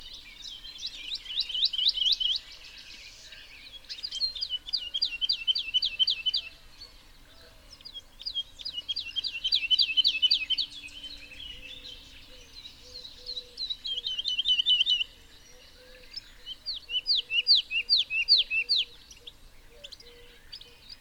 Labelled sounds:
Woodlark (Lullula arborea)
- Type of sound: song
- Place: Couffé, Loire-Atlantique, Pays de la Loire, France
- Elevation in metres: 40
- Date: 2018-04-29 08:45
- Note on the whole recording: Tascam DR05 and Wildtronics parabole. Perched atop a post